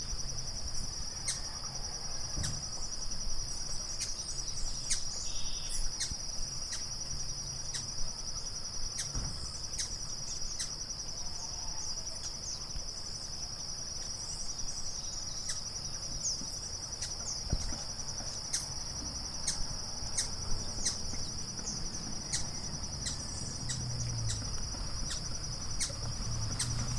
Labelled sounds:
Slaty Spinetail (Synallaxis brachyura)
- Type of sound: chatter
- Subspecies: chapmani
- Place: Mindo, Pichincha, Ecuador
- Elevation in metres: 1200
- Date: 2012-04-01